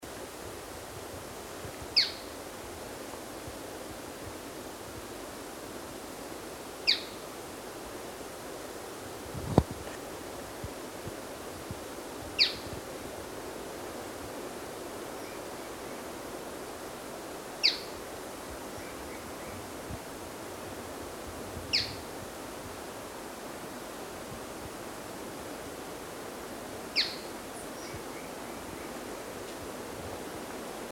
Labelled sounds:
Ash-colored Tapaculo (Myornis senilis)
- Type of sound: song
- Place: Antioquia: Páramo de Frontino, Colombia
- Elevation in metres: 3150
- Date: 2004-08-12 17:30
- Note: Collected two days later (ICN 35024). Tape ref. A 61-75